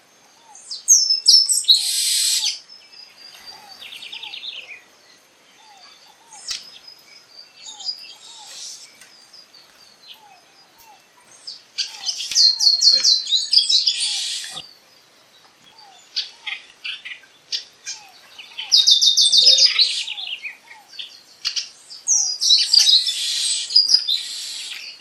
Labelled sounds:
Chestnut-capped Blackbird (Chrysomus ruficapillus)
- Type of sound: song
- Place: Sítio Pau Preto, Potengi-CE, Ceará, Brazil
- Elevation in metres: 550
- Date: 2019-01-05 6:19